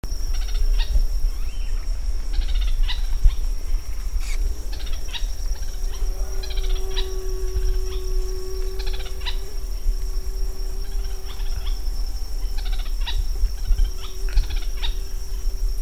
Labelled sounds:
Rufous-capped Spinetail (Synallaxis ruficapilla)
- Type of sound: call
- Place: PROCOSARA, PN San Rafael, Paraguay
- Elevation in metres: 300
- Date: 2007-03-17